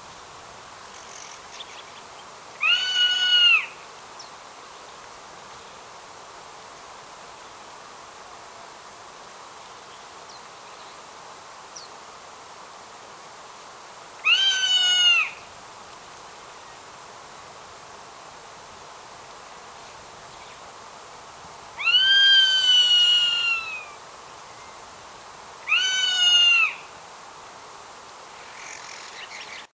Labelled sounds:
Zone-tailed Hawk (Buteo albonotatus)
- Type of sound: call